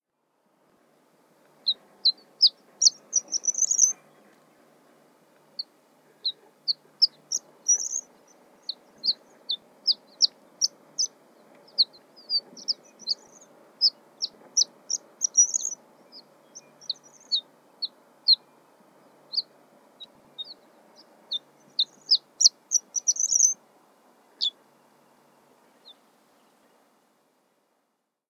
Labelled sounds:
Horned Lark (Eremophila alpestris)
- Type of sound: song
- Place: Santa Margarita, San Luis Obispo County, California, United States
- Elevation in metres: 600
- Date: 2020-05-03 11:47